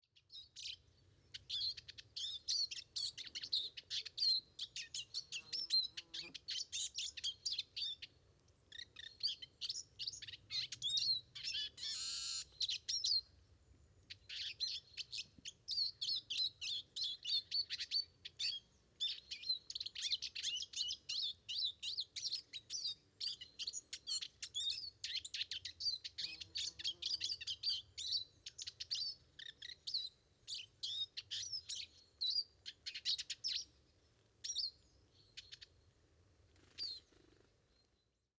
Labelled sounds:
Eurasian Siskin (Spinus spinus)
- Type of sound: song
- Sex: male
- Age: adult
- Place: Pallars Sobirà (near Ainet de Besan), Lleida, Catalonia, Spain
- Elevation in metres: 1100
- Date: 2024-02-03 14:39